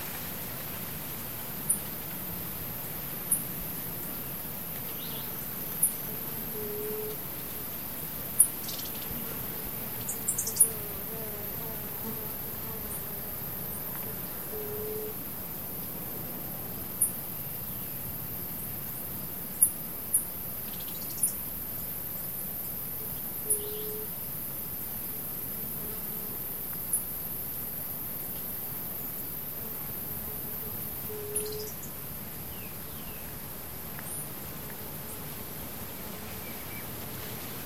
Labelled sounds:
Black-capped Sparrow (Arremon abeillei)
- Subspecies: abeillei
- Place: La Mesa, Pinas, El Oro Province., Ecuador
- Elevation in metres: 1020
- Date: 2012-04-21 16:30
- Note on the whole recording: 2 individuals. Some chirps also